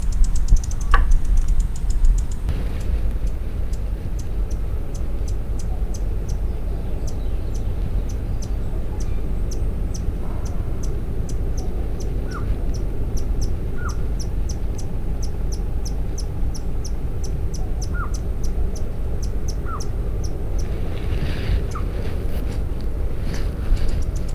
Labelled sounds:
Canivet's Emerald (Cynanthus canivetii)
- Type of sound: call
- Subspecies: salvini
- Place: Rincon De la Vieja NP, Costa Rica
- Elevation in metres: 800
- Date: 2022-04-18 17:30